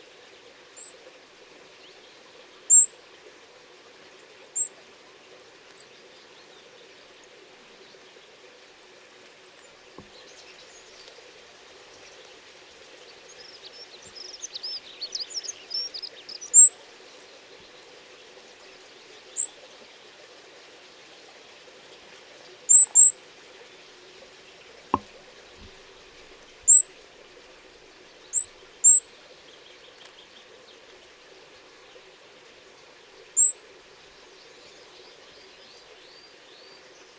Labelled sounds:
Goldcrest (Regulus regulus)
- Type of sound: alarm call